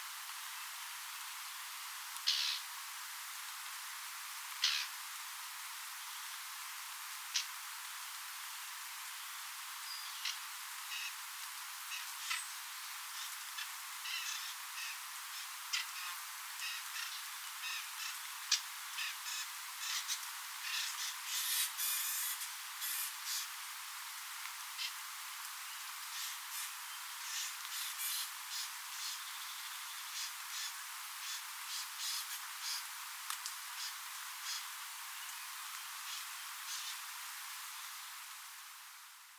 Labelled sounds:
Eurasian Reed Warbler (Acrocephalus scirpaceus)